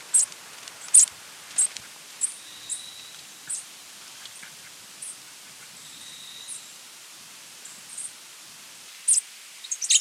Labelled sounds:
Scarlet-bellied Mountain Tanager (Anisognathus igniventris)